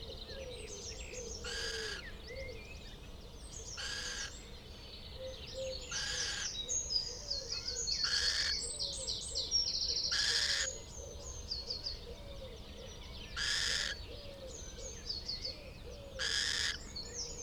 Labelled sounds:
Little Owl (Athene noctua)
- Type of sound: call